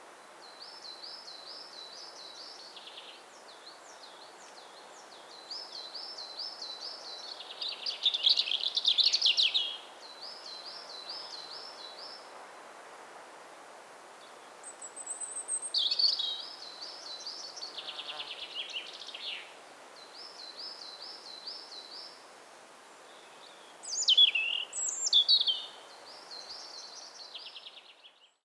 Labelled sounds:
European Robin (Erithacus rubecula)
- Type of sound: song